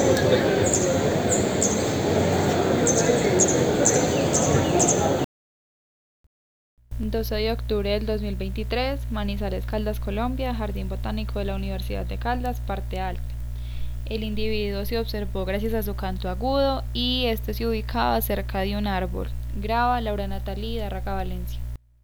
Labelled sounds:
Sparkling Violetear (Colibri coruscans)